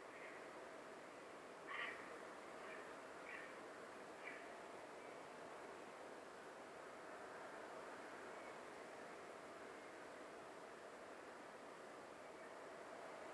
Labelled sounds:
Mallard (Anas platyrhynchos)
- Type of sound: call